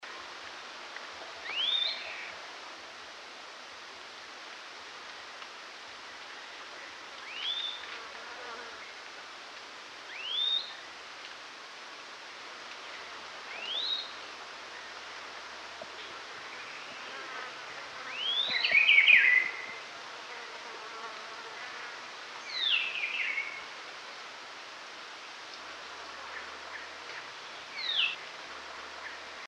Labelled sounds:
Band-tailed Manakin (Pipra fasciicauda)
- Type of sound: call, song
- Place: Palmeirante, Tocantins, Brazil
- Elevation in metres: 175
- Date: 2004-05-07 12:10
- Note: DCB 475-9